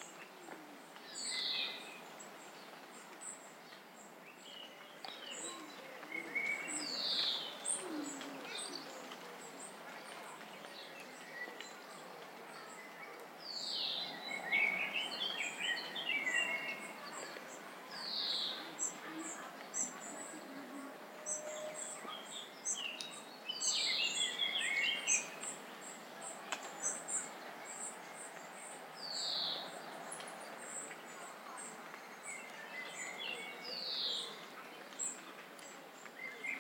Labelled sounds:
Spotted Flycatcher (Muscicapa striata)
- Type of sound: call